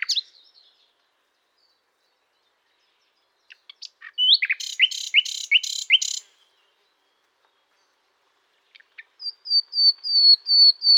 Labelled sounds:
Common Nightingale (Luscinia megarhynchos)
- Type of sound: song